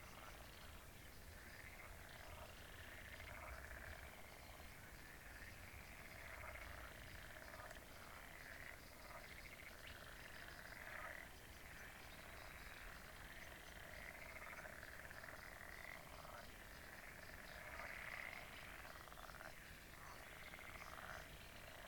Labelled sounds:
Baillon's Crake (Zapornia pusilla)
- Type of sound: song